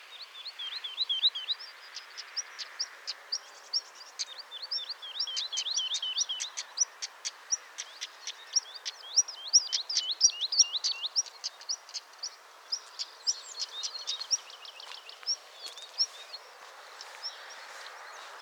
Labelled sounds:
European Stonechat (Saxicola rubicola)
- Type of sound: call
- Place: Saint-Pierre, Jura, Bourgogne-Franche-Comté, France
- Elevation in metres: 850
- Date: 2021-03-26 07:30